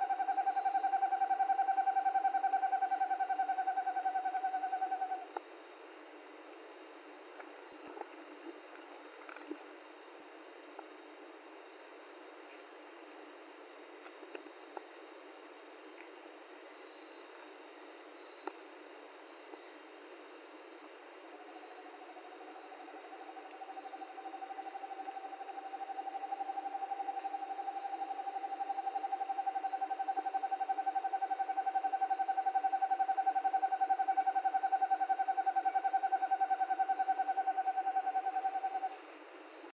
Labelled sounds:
Black-capped Screech Owl (Megascops atricapilla)
- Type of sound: song